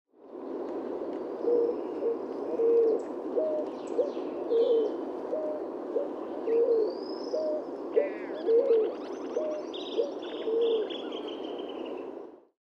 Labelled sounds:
Picazuro Pigeon (Patagioenas picazuro)